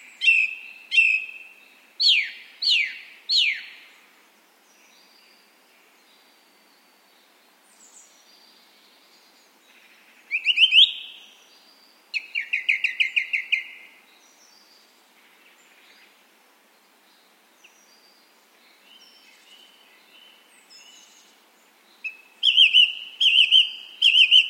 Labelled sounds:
Song Thrush (Turdus philomelos)
- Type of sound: song